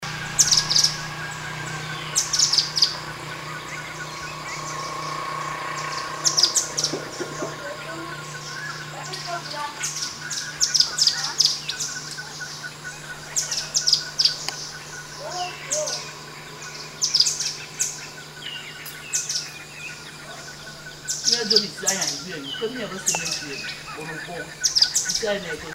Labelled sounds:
Spotted Greenbul (Ixonotus guttatus)
- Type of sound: call
- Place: Campo Ma'an Reserve, Cameroon
- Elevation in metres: 100
- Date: 2012-03-26
- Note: small group of birds moving through the trees in the village